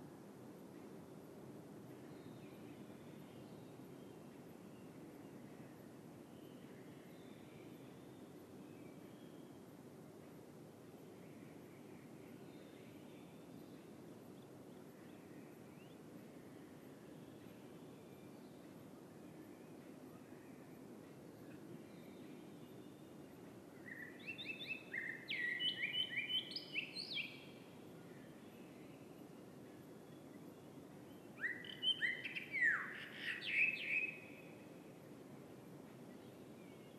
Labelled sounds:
Chinese Blackbird (Turdus mandarinus)